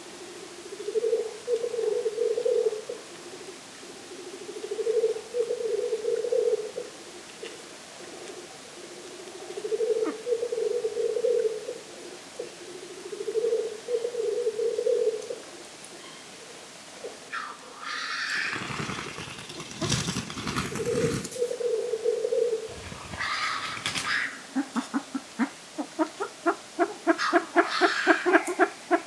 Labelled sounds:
Black Grouse (Lyrurus tetrix)
- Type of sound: song